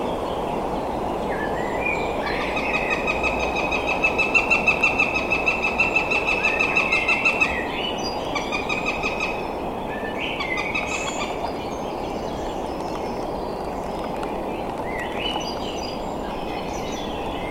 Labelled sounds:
Northern Goshawk (Accipiter gentilis)
- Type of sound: call
- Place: Le Bois-Plage-en-Ré, Charente-Maritime, Nouvelle-Aquitaine, France
- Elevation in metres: 10
- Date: 2014-04-25 06:30